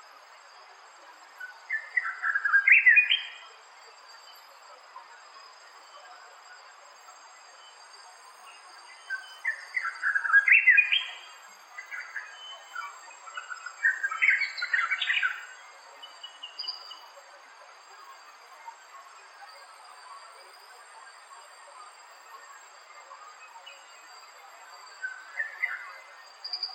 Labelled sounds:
Little Greenbul (Eurillas virens)
- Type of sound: song